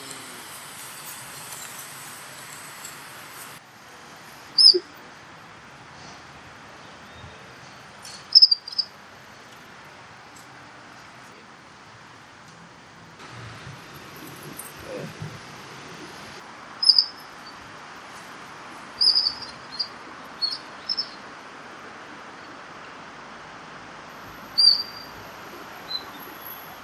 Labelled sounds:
Sulphury Flycatcher (Tyrannopsis sulphurea)
- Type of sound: song